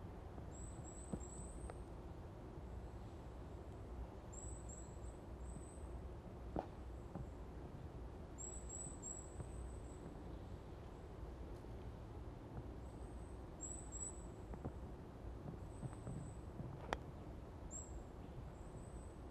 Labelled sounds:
Goldcrest (Regulus regulus)
- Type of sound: call
- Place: Dovhe, Drohobyts'kyi district, Lviv Oblast, Ukraine
- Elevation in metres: 300
- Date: 2023-10-05 10:30